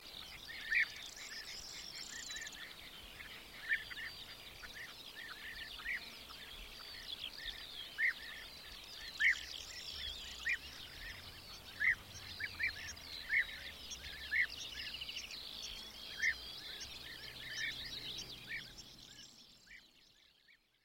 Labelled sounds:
European Bee-eater (Merops apiaster)
- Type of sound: flight call
- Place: Réserve Naturelle des Coussouls de Crau, Saint Martin de Crau, Provence, France
- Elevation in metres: 20
- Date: 2017-06-01 20:30